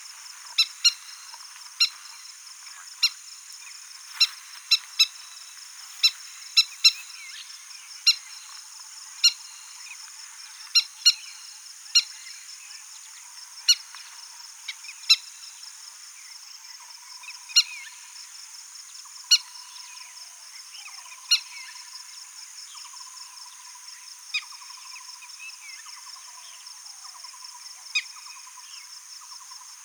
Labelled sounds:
River Lapwing (Vanellus duvaucelii)
- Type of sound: call, flight call
- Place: Nameri National Park, India
- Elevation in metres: 120
- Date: 2024-02-14 16:00